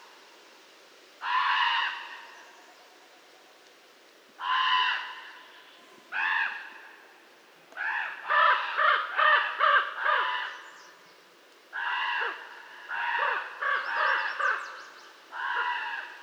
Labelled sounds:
Northern Raven (Corvus corax)
- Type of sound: call